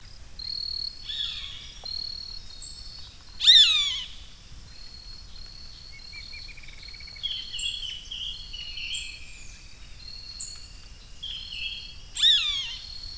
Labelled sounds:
Roadside Hawk (Rupornis magnirostris)
- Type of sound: call
- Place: Ubatuba - Folha Seca road, Sao Paulo, Brazil
- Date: 2004-07-23 10:30
- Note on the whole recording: ID certainty 100%. (Archiv. tape 322 side A track 36 seq. A)